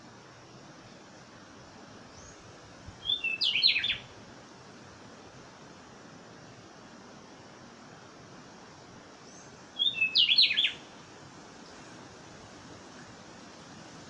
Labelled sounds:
Rufous-breasted Wren (Pheugopedius rutilus)
- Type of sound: song